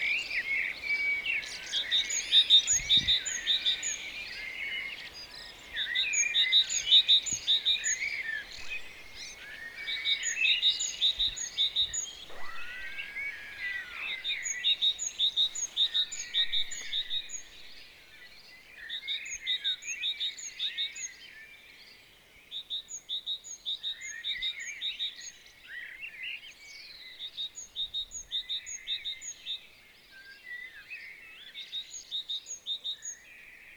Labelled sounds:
Great Tit (Parus major)
- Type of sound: song